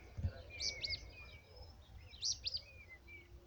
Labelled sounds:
Pale-breasted Spinetail (Synallaxis albescens)
- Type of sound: song
- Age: adult
- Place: Parque Estadual do Esphinillo Barra do Quaraí, Brazil
- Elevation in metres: 70
- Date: 2018-10-14 09:00